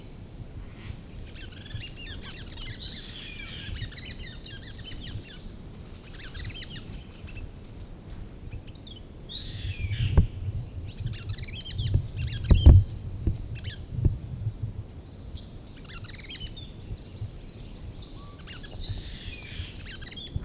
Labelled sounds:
Crested Becard (Pachyramphus validus)
- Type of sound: call
- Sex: male
- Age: adult
- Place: Botanical Garden UFJF (near Juiz de Fora), Juiz de Fora, Minas Gerais, Brazil
- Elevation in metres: 700
- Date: 2021-12-05 06:30